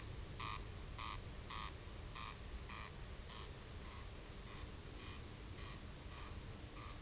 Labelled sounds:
Eurasian Woodcock (Scolopax rusticola)
- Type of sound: flight call, nocturnal flight call
- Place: Tjele, Viborg Municipality, Central Denmark Region, Denmark
- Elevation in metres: 10
- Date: 2022-08-03 00:00
- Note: This is not a woodcock, but a similar voice from a bat; Nyctalus Noctula. Posted to demonstrate confusion possibilities to fx woodcock